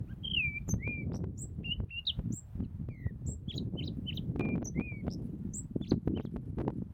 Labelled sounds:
Abyssinian Ground Thrush (Geokichla piaggiae)
- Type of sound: song
- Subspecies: kilimensis
- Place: Aberdare National Park, Kenya
- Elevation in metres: 3000
- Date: 2023-04-15 14:30